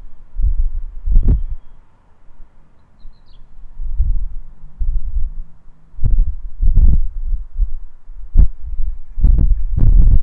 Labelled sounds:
Black Redstart (Phoenicurus ochruros)